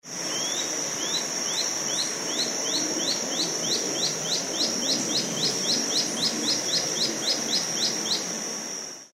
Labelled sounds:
Lanceolated Monklet (Micromonacha lanceolata)
- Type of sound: song
- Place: Mistrato, Risaralda, Sendero el Sutu, Colombia
- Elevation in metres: 1700
- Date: 2020-03-08 09:00